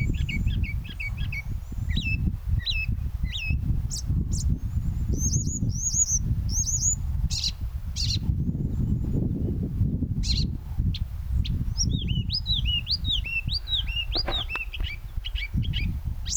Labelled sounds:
Kalahari Scrub Robin (Cercotrichas paena)